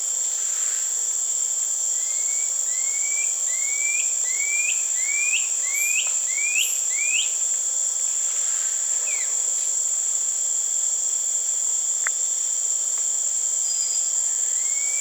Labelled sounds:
Grey Antwren (Myrmotherula menetriesii)
- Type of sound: song
- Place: Reserva Natural Palmarí, Rio Javarí, AM, Brazil
- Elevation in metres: 80
- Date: 2018-10-15 09:30